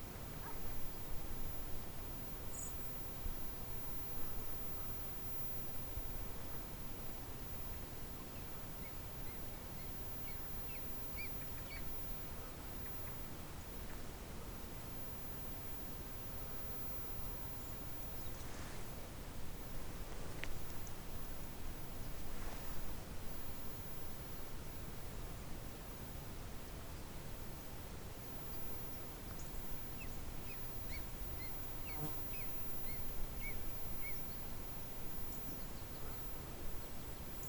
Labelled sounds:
Lesser Spotted Eagle (Clanga pomarina)
- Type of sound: begging call